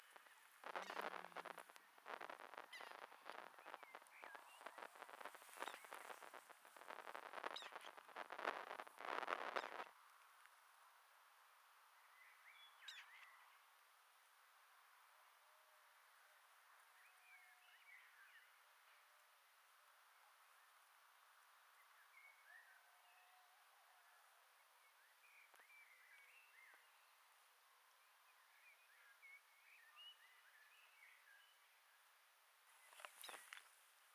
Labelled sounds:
Grey Partridge (Perdix perdix)
- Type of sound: call
- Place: Faumont, Nord, Hauts-de-France, France
- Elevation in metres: 40
- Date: 2020-03-26 17:30